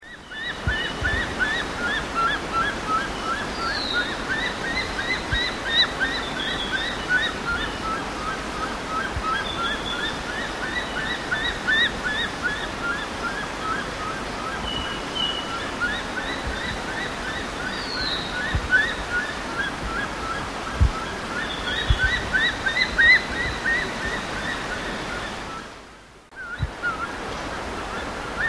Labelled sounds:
Crowned Eagle (Stephanoaetus coronatus)
- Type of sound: song
- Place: Ndundulu, Udzungwa Mts, Iringa Region, Tanzania
- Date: 1991-08-04
- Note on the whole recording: In background a spot-throat is calling and a starling (of the 'red-winged' group) is calling and singing (?)